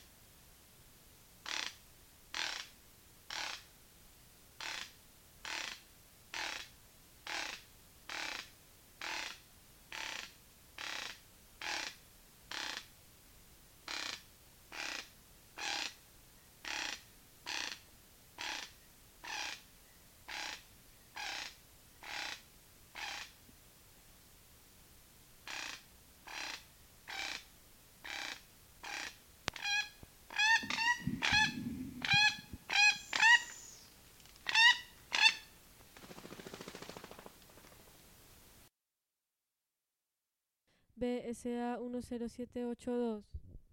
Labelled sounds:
Plate-billed Mountain Toucan (Andigena laminirostris)
- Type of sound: song